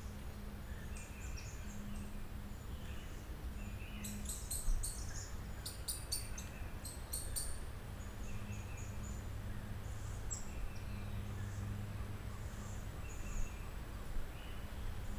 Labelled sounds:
Red-capped Manakin (Ceratopipra mentalis)
- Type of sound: song